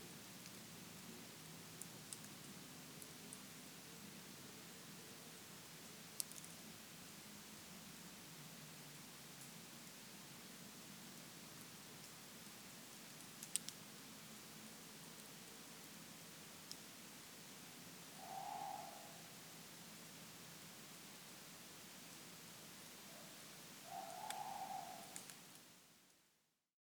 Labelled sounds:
Tawny Owl (Strix aluco)
- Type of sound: song